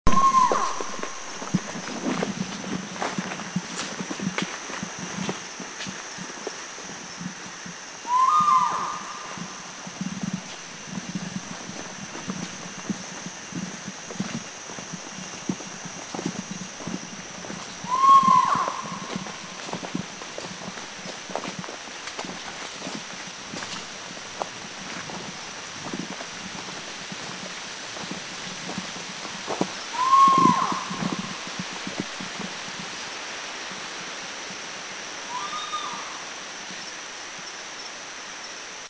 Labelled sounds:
Spot-bellied Eagle-Owl (Bubo nipalensis)
- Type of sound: call
- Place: Na Hin Forest, Khammouane Province, Laos
- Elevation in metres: 190
- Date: 2009-12-05 20:00